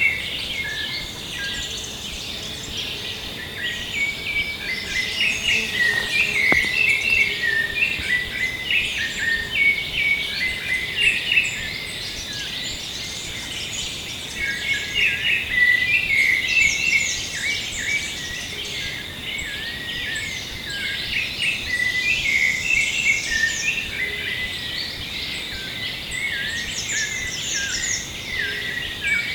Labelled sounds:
Rufous-bellied Thrush (Turdus rufiventris)
- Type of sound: song